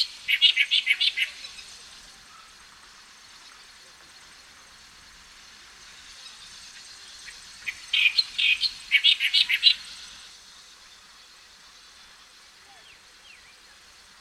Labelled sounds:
Clamorous Reed Warbler (Acrocephalus stentoreus)